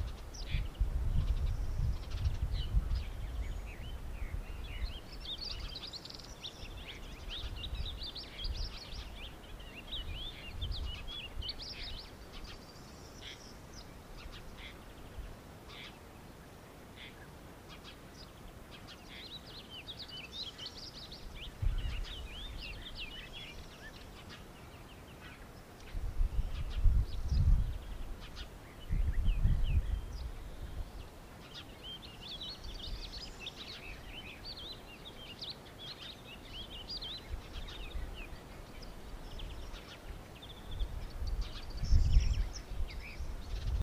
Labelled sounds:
Thekla's Lark (Galerida theklae)
- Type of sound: song
- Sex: male
- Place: alrededores del pantano de la minilla, sevilla, andalucía, Spain
- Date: 2015-05-21